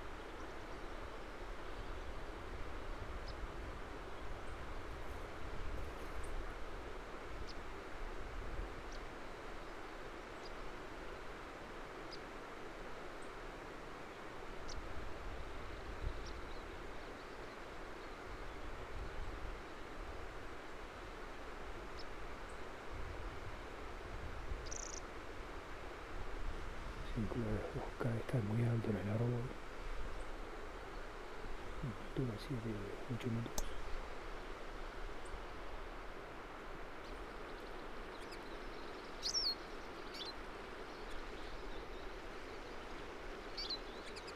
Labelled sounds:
Buff-winged Cinclodes (Cinclodes fuscus)
- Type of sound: song